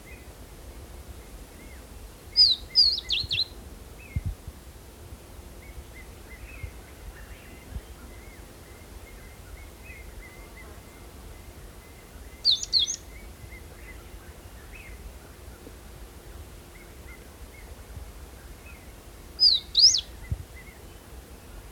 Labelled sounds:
Yellow-breasted Brushfinch (Atlapetes latinuchus)
- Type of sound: song